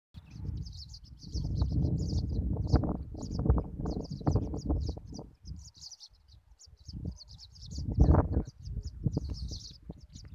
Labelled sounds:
Chestnut Sparrow (Passer eminibey)
- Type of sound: call
- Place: oljoro arusha, Tanzania
- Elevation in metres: 1000
- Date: 2017-07-08 10:30
- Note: a breeding colony in acacia country